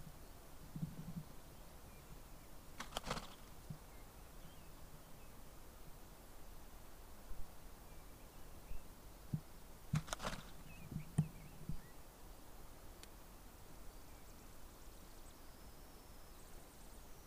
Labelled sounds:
Caucasian Grouse (Lyrurus mlokosiewiczi)